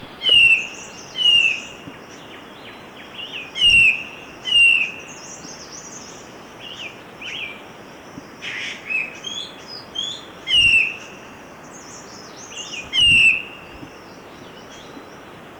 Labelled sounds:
Indochinese Green Magpie (Cissa hypoleuca)
- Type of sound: call
- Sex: male
- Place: Bach Ma National Park, Vietnam
- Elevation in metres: 1000
- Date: 2000-04-27